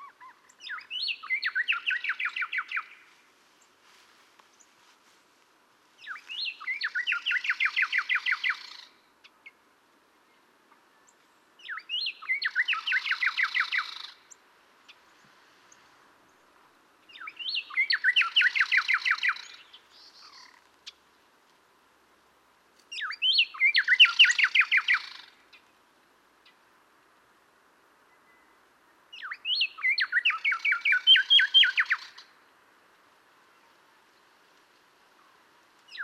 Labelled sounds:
Abyssinian Catbird (Sylvia galinieri)
- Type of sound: song